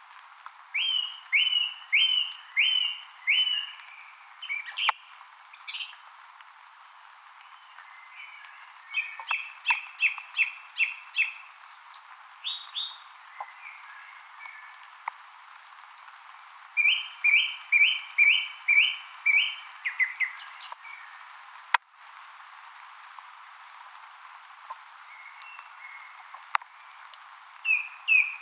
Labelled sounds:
Song Thrush (Turdus philomelos)
- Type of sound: song